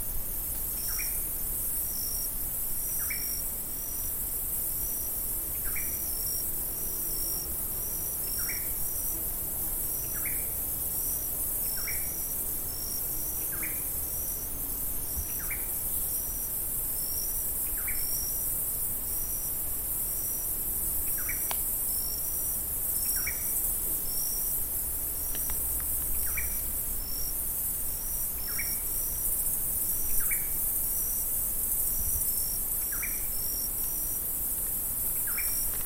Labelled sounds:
Long-billed Wren (Cantorchilus longirostris)
- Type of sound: song